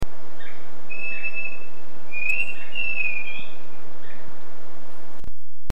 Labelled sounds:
Brown-winged Schiffornis (Schiffornis turdina)
- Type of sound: song
- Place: Brazil Reserva Ecológica de Guapiaçu, RJ, Brazil
- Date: 2007-07-03 14:00